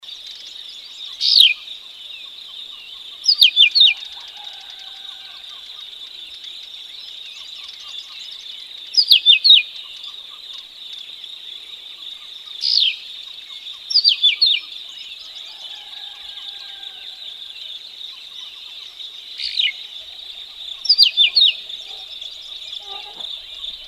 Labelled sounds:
Madagascar Wagtail (Motacilla flaviventris)
- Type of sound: call, song
- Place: Andasibe, Perinet, Toamasina, Madagascar
- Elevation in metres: 950
- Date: 2013-11-06 05:00